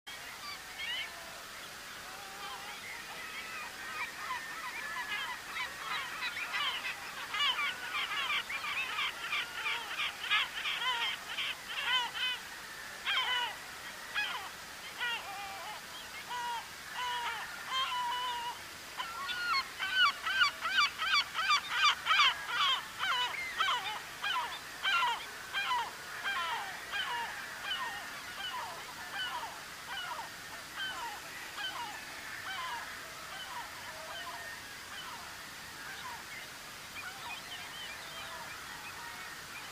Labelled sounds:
Yellow-legged Gull (Larus michahellis)
- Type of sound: call
- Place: salinas de bonanza, sanlúcar de barrameda, cádiz, andalucía, Spain
- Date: 2016-08-07